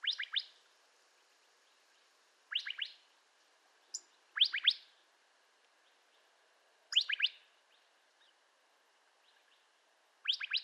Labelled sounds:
Curve-billed Thrasher (Toxostoma curvirostre)
- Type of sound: dawn calling